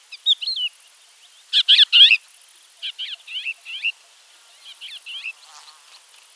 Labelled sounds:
Thekla's Lark (Galerida theklae)
- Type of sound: call, flight call, imitation
- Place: Tudela (near Ablitas), Navarra, Navarra, Spain
- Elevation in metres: 380
- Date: 2018-07-03 07:00